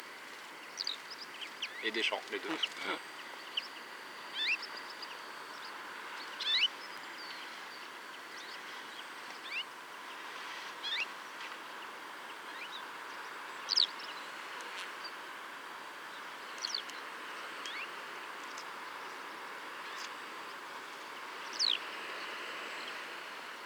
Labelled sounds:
Crested Lark (Galerida cristata)
- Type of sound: flight call
- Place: Lège-Cap-Ferret, Gironde, Nouvelle-Aquitaine, France
- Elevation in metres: 10
- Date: 2018-10-17 08:30